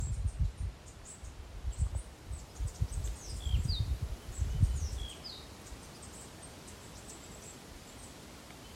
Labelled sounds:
Striated Thornbill (Acanthiza lineata)
- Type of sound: call, song
- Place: Brisbane Ranges NP, Melton, Victoria, Australia
- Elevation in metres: 360
- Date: 2023-09-09 15:30